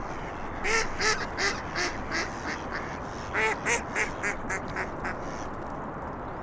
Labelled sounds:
Mallard (Anas platyrhynchos)
- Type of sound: call
- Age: adult
- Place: Burnaby Lake Regional Park, British Columbia, Canada
- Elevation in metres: 10
- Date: 2019-11-11 09:00